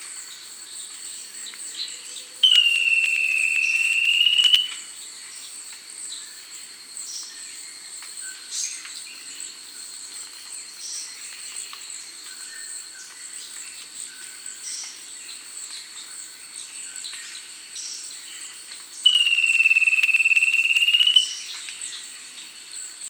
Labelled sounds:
Rufous-capped Antthrush (Formicarius colma)
- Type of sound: call